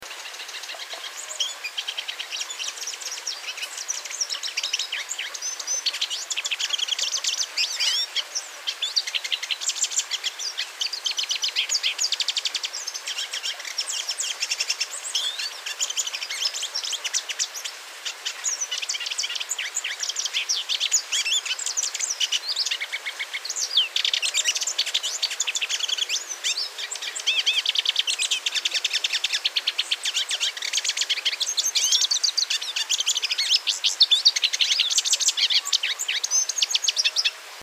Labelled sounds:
Olivaceous Siskin (Spinus olivaceus)
- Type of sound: song
- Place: Abra Maruncunca, Puno, Peru
- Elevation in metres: 2050
- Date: 2009-11-09 15:00